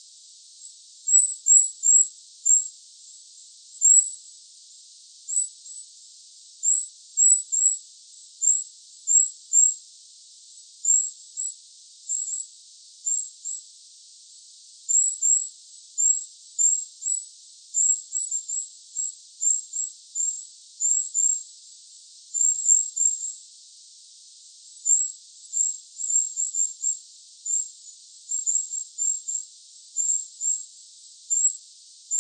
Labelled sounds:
Goldcrest (Regulus regulus)
- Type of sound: call